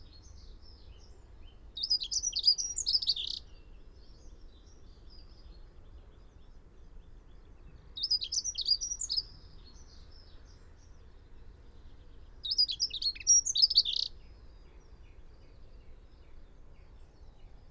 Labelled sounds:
Dunnock (Prunella modularis)
- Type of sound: song